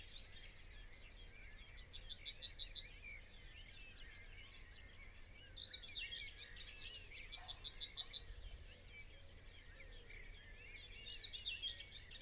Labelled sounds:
Yellowhammer (Emberiza citrinella)
- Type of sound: song
- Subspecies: citrinella
- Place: Ryedale District, (near Helperthorpe), North Yorkshire, England, United Kingdom
- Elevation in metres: 80
- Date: 2019-05-12 04:44
- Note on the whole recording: Yellowhammer song ... not filtered ... lavalier mics clipped to twigs ... background noise ... taken from extended recording